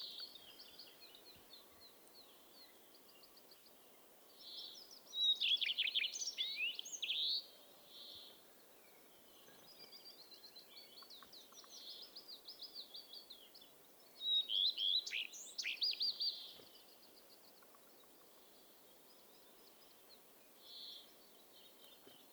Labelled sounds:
Common Redstart (Phoenicurus phoenicurus)
- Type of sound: song